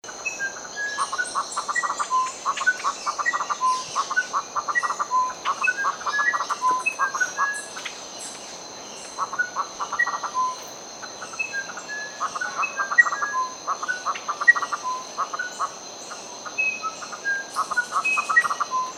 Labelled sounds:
Song Wren (Cyphorhinus phaeocephalus)
- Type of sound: song
- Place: Arenal Observatory Lodge, Fortuna, Costa Rica
- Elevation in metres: 750
- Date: 2019-07-16 07:00